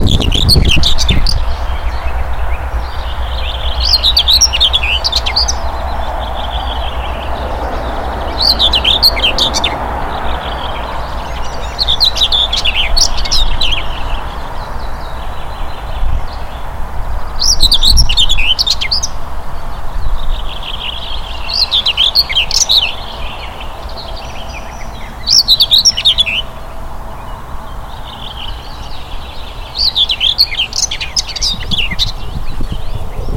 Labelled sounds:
Common Whitethroat (Curruca communis)
- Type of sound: song
- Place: Ängsbacka, Umeå Municipality, Västerbottens län, Sweden
- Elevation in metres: 0
- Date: 2019-06-10 06:00